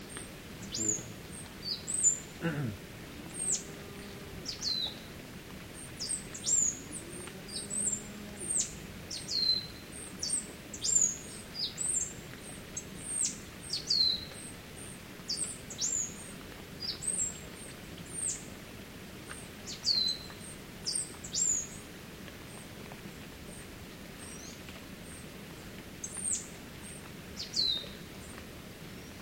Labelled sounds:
Grey-browed Brushfinch (Arremon assimilis)
- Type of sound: song
- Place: PNN Chingaza, sector Palacio, Colombia
- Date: 2005-07-07 8:20